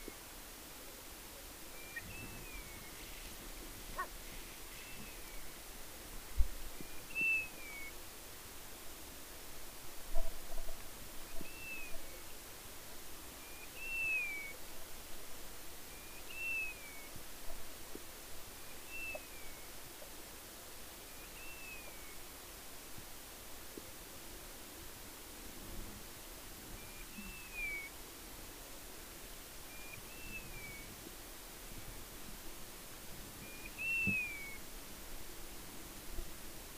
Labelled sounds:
European Golden Plover (Pluvialis apricaria)